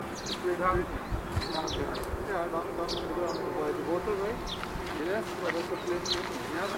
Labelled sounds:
Sind Sparrow (Passer pyrrhonotus)
- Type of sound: call
- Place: Sultanpur Bird Sanctuary, India
- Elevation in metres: 220
- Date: 2019-01-27 08:46